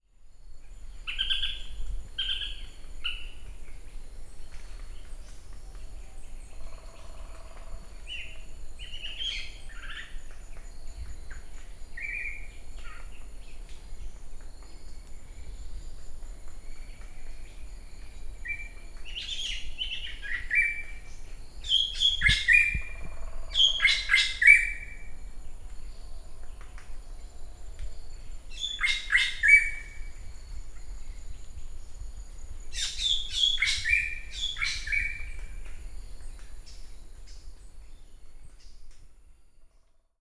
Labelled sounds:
Greater Racket-tailed Drongo (Dicrurus paradiseus)
- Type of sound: call, song
- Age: adult
- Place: Taman Negara National Park, Pahang, Malaysia
- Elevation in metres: 110
- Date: 2022-12-20 13:00
- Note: Bird seen whilst vocalising strongly along swamp loop. Also Orange-backed Woodpecker tapping in background